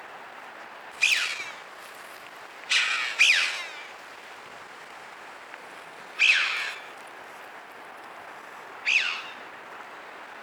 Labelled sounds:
Red-billed Chough (Pyrrhocorax pyrrhocorax)
- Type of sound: call
- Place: Clare, Clare, Ireland
- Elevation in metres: 10
- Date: 2015-08-16 06:59